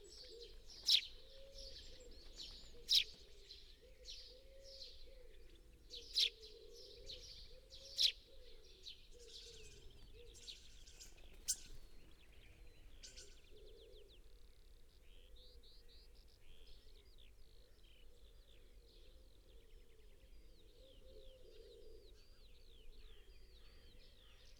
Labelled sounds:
Eurasian Tree Sparrow (Passer montanus)
- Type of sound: call